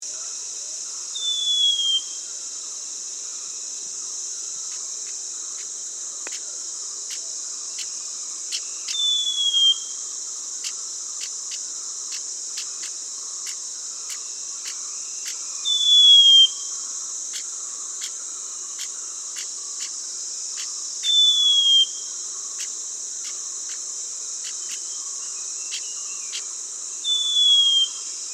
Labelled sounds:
Eyebrowed Wren-Babbler (Napothera epilepidota)
- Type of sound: call, song
- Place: Namdapha, India
- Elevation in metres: 400